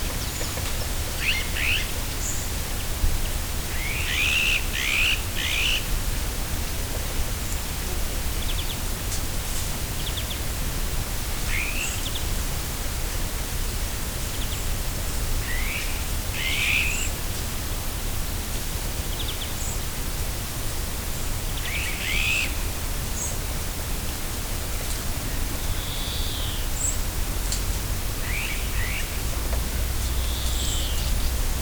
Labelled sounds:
Iberian Magpie (Cyanopica cooki)
- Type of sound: call, flight call
- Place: Santa Maria, Tavira, Faro, Portugal
- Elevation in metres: 10
- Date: 2018-12-12 15:37